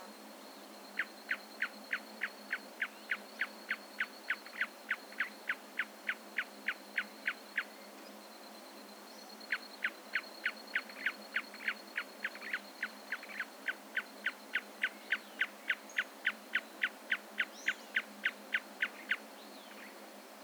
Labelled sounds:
Southern White-fringed Antwren (Formicivora grisea)
- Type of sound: song
- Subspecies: grisea
- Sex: male
- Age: adult
- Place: Poções, State of Bahia, Brazil
- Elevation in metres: 900
- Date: 2023-07-08 08:00